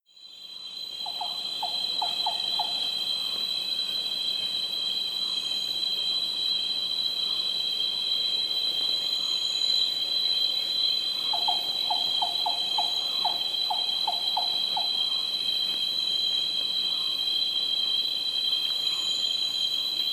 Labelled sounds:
Red-throated Barbet (Psilopogon mystacophanos)
- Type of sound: song
- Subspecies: mystacophanos
- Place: Taman Negara National Park, Malaysia
- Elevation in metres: 110
- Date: 1988-02-25 13:00